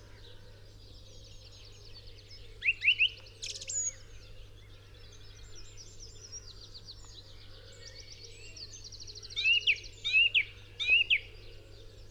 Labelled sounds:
Song Thrush (Turdus philomelos)
- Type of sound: song